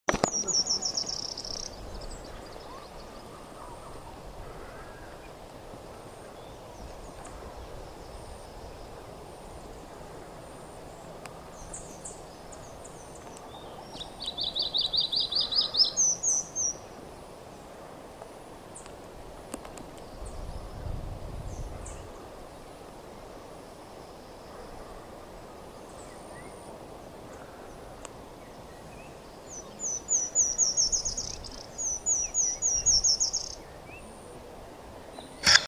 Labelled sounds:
Stripe-throated Jery (Neomixis striatigula)
- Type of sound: song
- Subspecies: pallidior
- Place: Parc Mosa, Mangily, Ifaty, Toliara II, Toliara, Madagascar
- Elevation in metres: 20
- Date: 2013-12-14 06:00
- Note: Singing atop a Didieria, a slight variation here but this song is still totally different to the birds at Ranomafana and Andisibe; If you split Subdesert Brush-warbler on the basis of song then Subdesert Jery might be in order!